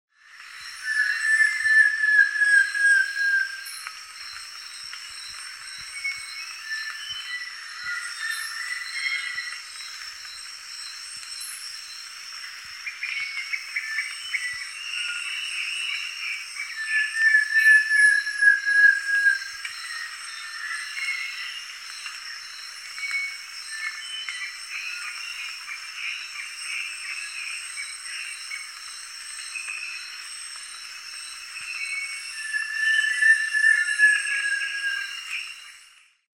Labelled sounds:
Fasciated Antshrike (Cymbilaimus lineatus)
- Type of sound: song
- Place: Rio Grande area, Bolivar, Venezuela
- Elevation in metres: 100
- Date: 1994-02-14
- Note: ID certainty 100%. (Archiv. tape 7 side B track 11 seq. A)